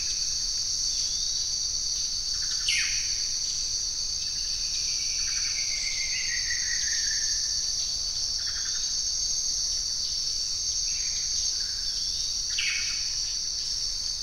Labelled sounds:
Ivory-billed Woodcreeper (Xiphorhynchus flavigaster)
- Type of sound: call